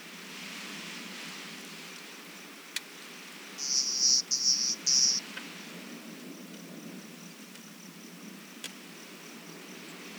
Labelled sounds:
Clay-colored Sparrow (Spizella pallida)
- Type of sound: song